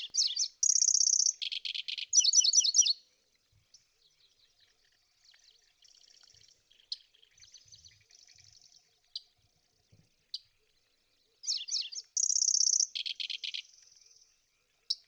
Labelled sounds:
Pallas's Grasshopper Warbler (Helopsaltes certhiola)
- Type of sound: song